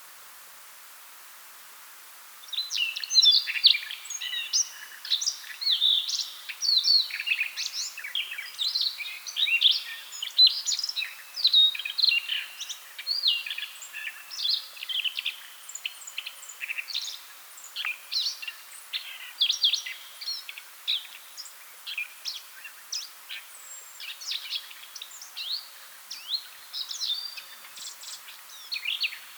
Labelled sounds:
Siberian Rubythroat (Calliope calliope)
- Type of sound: song